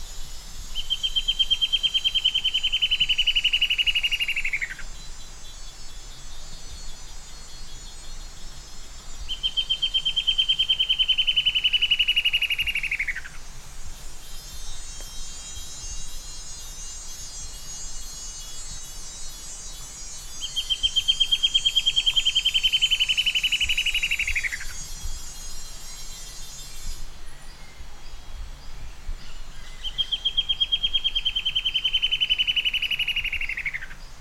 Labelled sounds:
White-browed Antbird (Myrmoborus leucophrys)
- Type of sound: song
- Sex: male
- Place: Ipiranga do Norte, Mato Grosso. Rio verde, Brazil
- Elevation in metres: 340
- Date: 2021-10-10 06:30